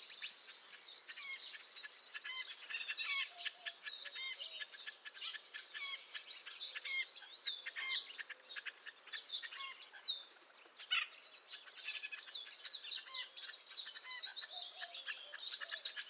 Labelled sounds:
White-breasted Nuthatch (Sitta carolinensis)